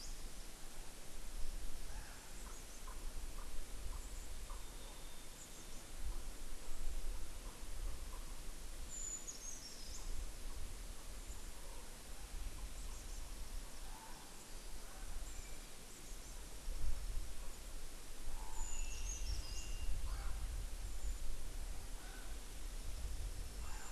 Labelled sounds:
Brown Creeper (Certhia americana)
- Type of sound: song